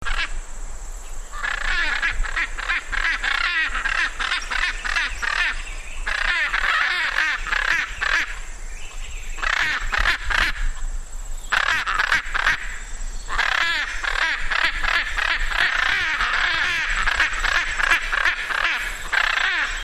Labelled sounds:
Hyacinth Macaw (Anodorhynchus hyacinthinus)
- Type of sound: song
- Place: vereda Cascavel, EESGT, Rio da Conceição, Tocantins, Brazil
- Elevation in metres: 550
- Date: 2010-11-18